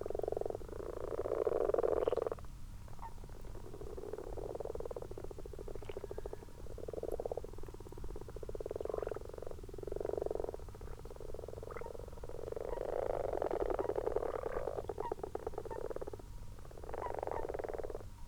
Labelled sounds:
Common Frog (Rana temporaria)
- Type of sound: advertisement call